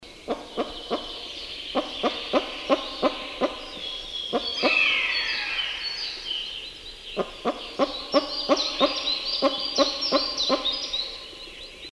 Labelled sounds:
Western Capercaillie (Tetrao urogallus)
- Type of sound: series of calls
- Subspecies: uralensis
- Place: Dzhukey, Kazakhstan
- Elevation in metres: 398
- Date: 2011-05-08 05:16